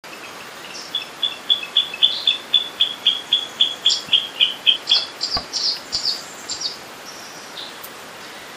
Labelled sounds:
Eared Pygmy Tyrant (Myiornis auricularis)
- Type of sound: song
- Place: Trilha dos Tucanos, Tapirai, São Paulo, Brazil
- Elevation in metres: 750
- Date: 2018-09-09 11:14